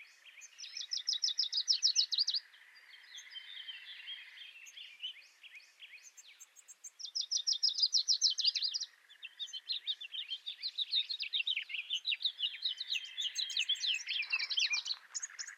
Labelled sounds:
Lucy's Warbler (Leiothlypis luciae)